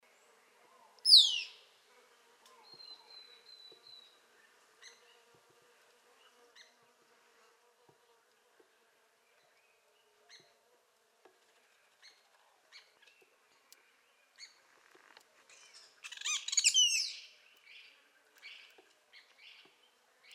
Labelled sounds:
Rose-throated Becard (Pachyramphus aglaiae)
- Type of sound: call
- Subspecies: albiventris
- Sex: female
- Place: Cañón Cieneguilla, Alamos, Sonora, MX, Mexico
- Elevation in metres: 400
- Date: 2018-05-14 06:50
- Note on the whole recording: first three vocalizations definitely from a female, not so sure about later ones